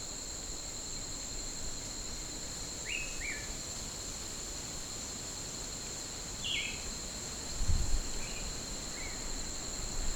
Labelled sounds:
Tagula Honeyeater (Microptilotis vicina)
- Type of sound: call
- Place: Tagula Island., Milne Bay Province, Papua New Guinea
- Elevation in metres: 300
- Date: 2017-05-06 10:00